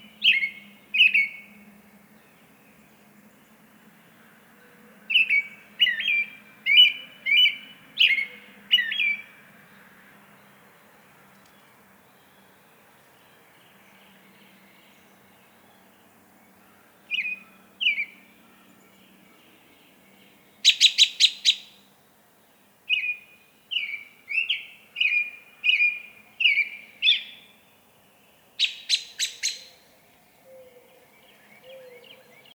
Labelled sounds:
American Robin (Turdus migratorius)
- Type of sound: song